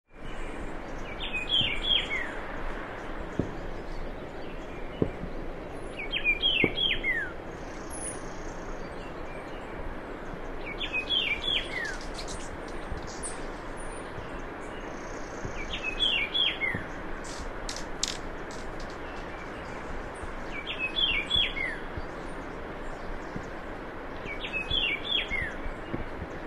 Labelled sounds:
Rufous-browed Peppershrike (Cyclarhis gujanensis)
- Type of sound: song
- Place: Quebrada Honda, Chotas, Cajamarca, Peru
- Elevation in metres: 2700
- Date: 2008-08-14 09:39
- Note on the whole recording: unknown hummingbirds at 12s and around 17s